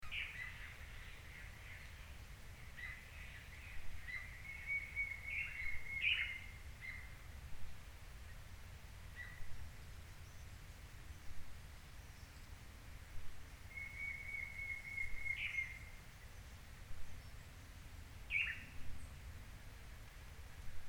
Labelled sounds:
White-shouldered Fire-eye (Pyriglena leucoptera)
- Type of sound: song
- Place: Tijuca National Park, Rio de Janeiro, RJ, Brazil
- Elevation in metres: 600
- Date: 2019-10-12 11:33